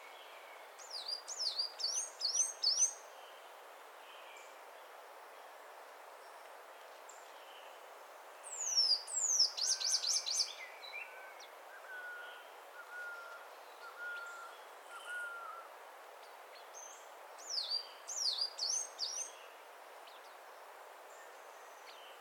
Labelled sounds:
Choco Brushfinch (Atlapetes crassus)
- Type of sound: song